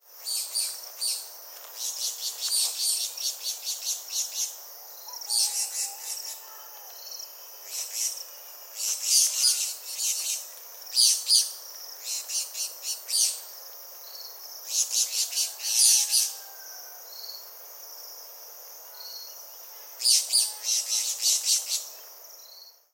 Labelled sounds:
Yellow-billed Shrike (Corvinella corvina)
- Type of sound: call
- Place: University of Ghana campus, Accra, Ghana
- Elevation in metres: 70
- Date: 2021-11-23 05:03